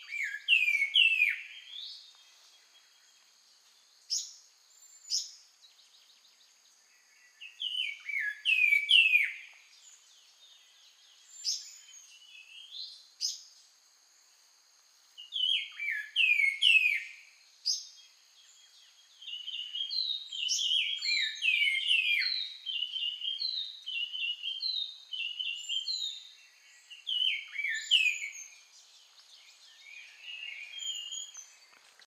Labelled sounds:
Nava's Wren (Hylorchilus navai)